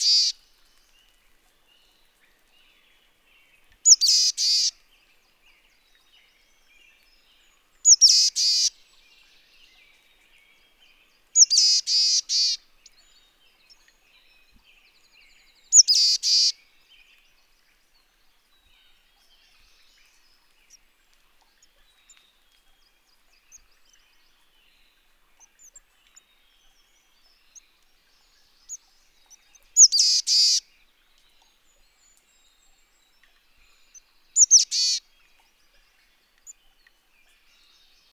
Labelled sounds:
Boreal Chickadee (Poecile hudsonicus)
- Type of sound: call